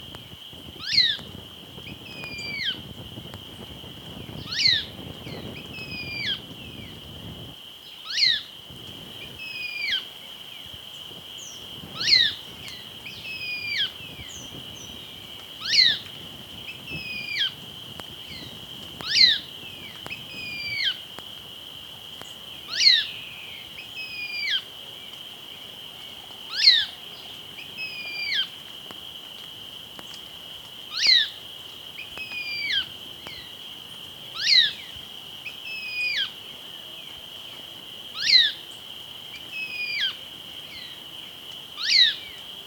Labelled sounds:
Maranon Spinetail (Synallaxis maranonica)
- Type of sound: song
- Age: adult
- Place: Tamborapa, Cajamarca, Peru
- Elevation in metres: 500
- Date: 2013-08-01 07:30